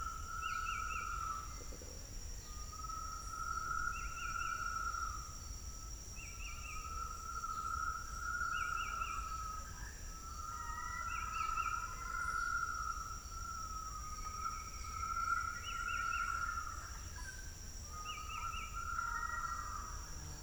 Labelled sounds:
Great Tinamou (Tinamus major)
- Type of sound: song